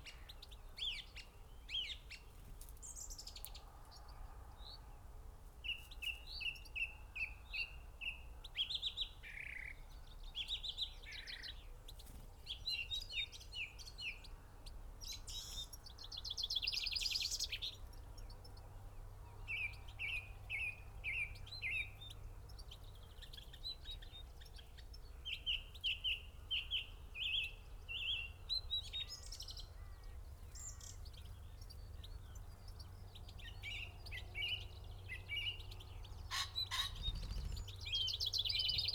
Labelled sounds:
Common Chaffinch (Fringilla coelebs)
- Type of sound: song